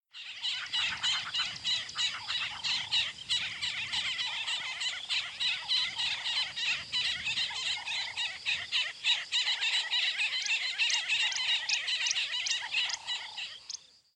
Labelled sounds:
Hartlaub's Babbler (Turdoides hartlaubii)
- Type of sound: call, song
- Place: Nambwa Campsite / Island, Zambezi Region, Namibia
- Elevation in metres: 950
- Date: 1999-12-10 10:00
- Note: A family group of birds calling loudly from riparian thicket. Original recording analogue; converted to digital. Recording modified slightly, using high pass and low pass filtering, as well as slight amplification